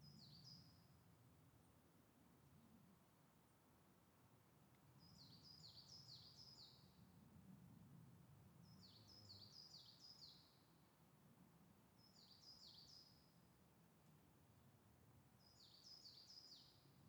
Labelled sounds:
Coal Tit (Periparus ater)
- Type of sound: song